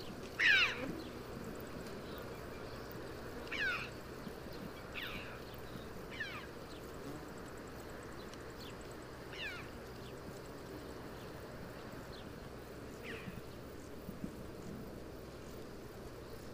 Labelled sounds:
Red-billed Chough (Pyrrhocorax pyrrhocorax)
- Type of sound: call